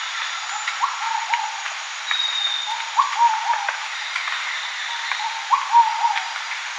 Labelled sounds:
Ruddy Pigeon (Patagioenas subvinacea)
- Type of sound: song
- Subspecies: berlepschi
- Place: Playa de Oro, Esmeraldas Province, Ecuador
- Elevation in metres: 160
- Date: 2012-03-21 9:07
- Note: typical 4-note song